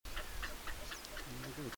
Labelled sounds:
Indian Courser (Cursorius coromandelicus)
- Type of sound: call
- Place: shetrunji river area amreli gujarat india, India
- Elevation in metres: 0
- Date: 2012-02-10
- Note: hardly to record